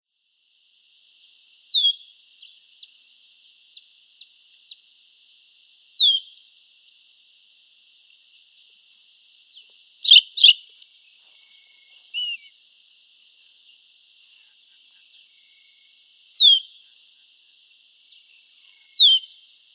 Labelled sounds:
Southern Black Flycatcher (Melaenornis pammelaina)
- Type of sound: begging call, song
- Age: juvenile
- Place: Bushwillow Estate, Vaalkop Dam Nature Reserve, near Beestekraal, North West, South Africa
- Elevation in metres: 1000
- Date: 2015-12-24 08:00
- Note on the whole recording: A stitched-together mix of various song phrases from this species. This is the male parent of the juvenile in the previous clip